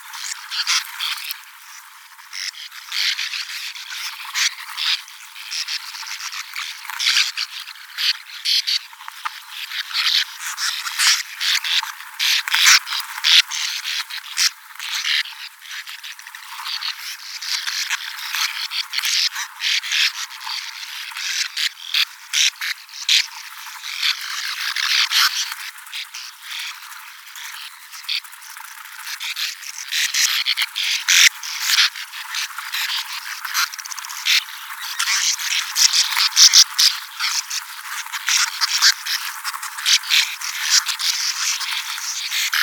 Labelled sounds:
Pale Martin (Riparia diluta)